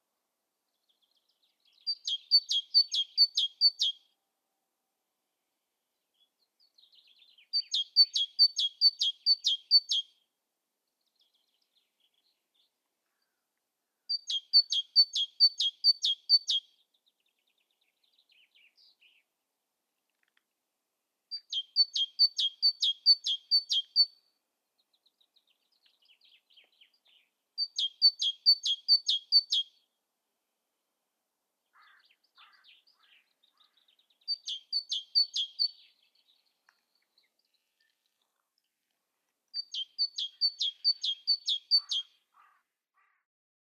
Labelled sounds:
Great Tit (Parus major)
- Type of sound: song